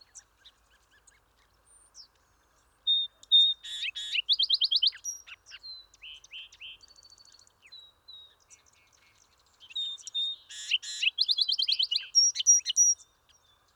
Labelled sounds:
Song Sparrow (Melospiza melodia)
- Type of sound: song